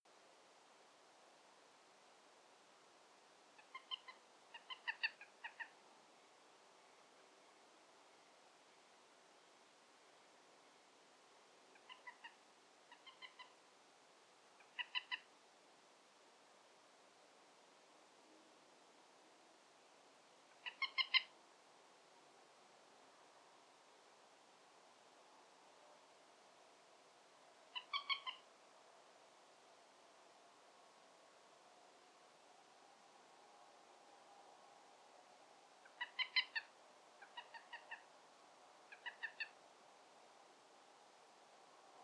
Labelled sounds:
Common Moorhen (Gallinula chloropus)
- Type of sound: flight call
- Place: Arnhem, Arnhem, Gelderland, Netherlands
- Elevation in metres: 10
- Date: 2017-04-06 02:27